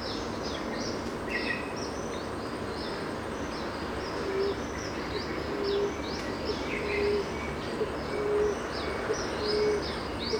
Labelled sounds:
Common Emerald Dove (Chalcophaps indica)
- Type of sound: song